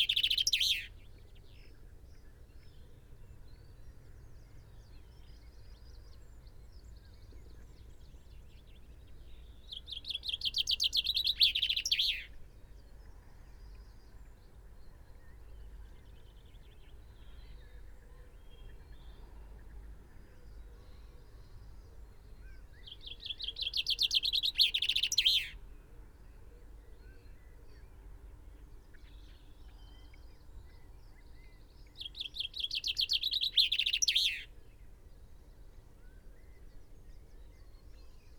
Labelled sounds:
Common Chaffinch (Fringilla coelebs)
- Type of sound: song